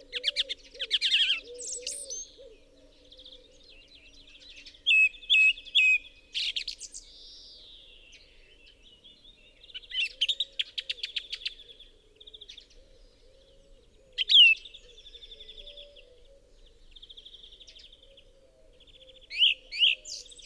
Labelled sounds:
Song Thrush (Turdus philomelos)
- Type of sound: song